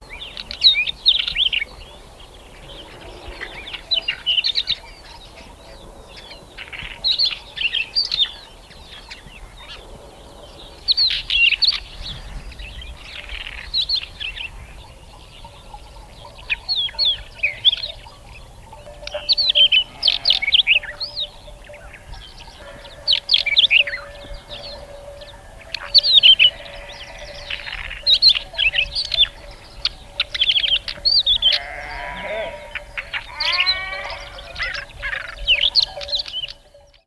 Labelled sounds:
Finsch's Wheatear (Oenanthe finschii)
- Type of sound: song
- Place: Korkuteli, Korkuteli, Antalya, Turkey
- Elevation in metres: 1000
- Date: 2015-06-01 07:00